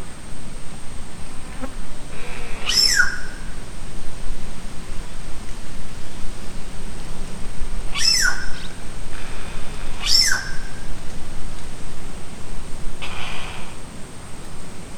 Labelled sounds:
Greater Ani (Crotophaga major)
- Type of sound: song
- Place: Antafogasta, Beni, BO, Bolivia
- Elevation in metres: 150
- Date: 2005-11-11 10:57
- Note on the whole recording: Certainty: 95%. Habitat: Edge of creek in varzea. Weather: Clear, humid. Perch height: 20m. Distance to observer: 2m. Id-ed by: Voice; not seen. Sex of main vocalizer: ?. Number vocalizing: 1